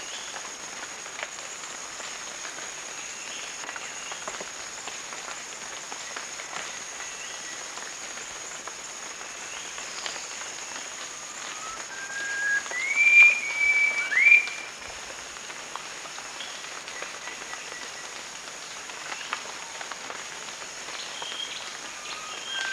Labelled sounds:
Rufous-crowned Babbler (Malacopteron magnum)
- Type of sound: song